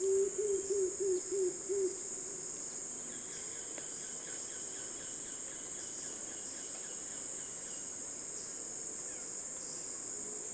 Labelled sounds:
Spectacled Imperial Pigeon (Ducula perspicillata)
- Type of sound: song